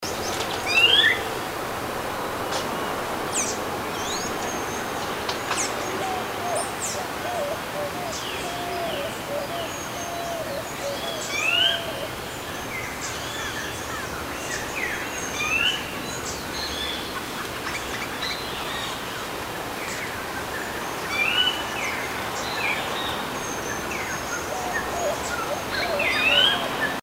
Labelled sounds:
Clay-colored Thrush (Turdus grayi)
- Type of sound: call
- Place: Hotel Bougainvillea, San Jose, Costa Rica
- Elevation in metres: 1200
- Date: 2014-01-06 06:30